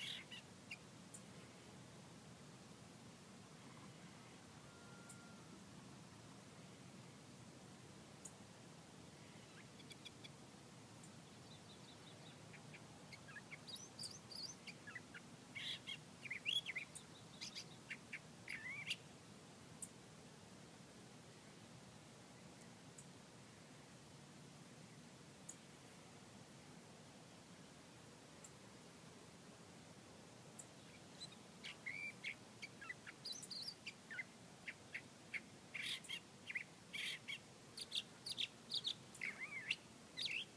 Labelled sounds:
California Thrasher (Toxostoma redivivum)
- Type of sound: song